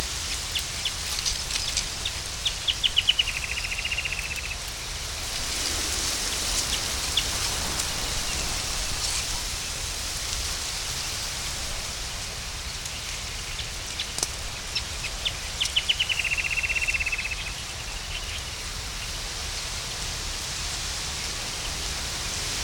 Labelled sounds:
Reed Parrotbill (Calamornis heudei)
- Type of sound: song
- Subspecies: polivanovi
- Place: Shanghai, Shanghai Shi, China
- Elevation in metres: 0
- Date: 2017-04-22 17:00
- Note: Different individual to those in XC379379 and XC379380